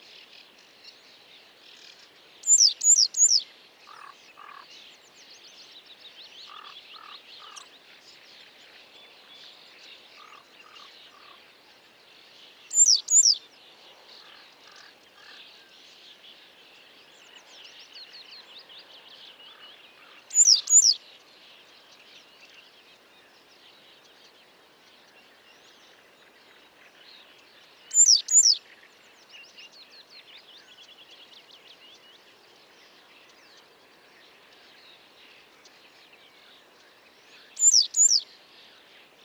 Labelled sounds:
Citrine Wagtail (Motacilla citreola)
- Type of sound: song